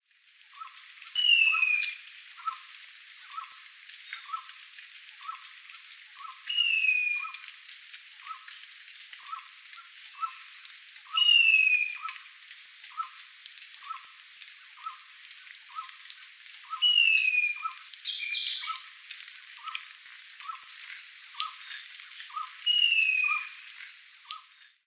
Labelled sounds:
Streaked Wren-Babbler (Gypsophila brevicaudata)
- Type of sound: call
- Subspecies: leucosticta
- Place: Cameron Highlands (near Brinchang), Pahang, Malaysia
- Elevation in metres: 1600
- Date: 2023-12-17 08:30